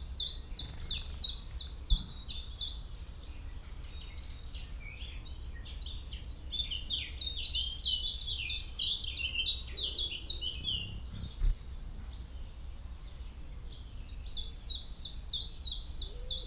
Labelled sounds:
Common Chiffchaff (Phylloscopus collybita)
- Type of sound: song